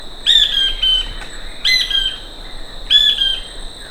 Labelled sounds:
Islet Kingfisher (Todiramphus colonus)
- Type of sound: call
- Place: Hazsard Island, Engineer Island Group, Milne Bay Province, Papua New Guinea
- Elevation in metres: 5
- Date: 2009-10-17
- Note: The birds on Haszard were darker (almost black) in head color